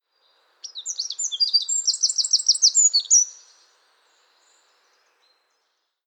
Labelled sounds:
Eurasian Wren (Troglodytes troglodytes)
- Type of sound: song
- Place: Borculo, Berkelland, Gelderland, Netherlands
- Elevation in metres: 20
- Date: 2018-03-09 09:30